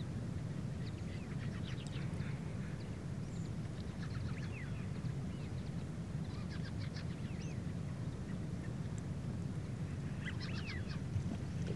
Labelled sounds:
Fieldfare (Turdus pilaris)
- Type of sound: flight call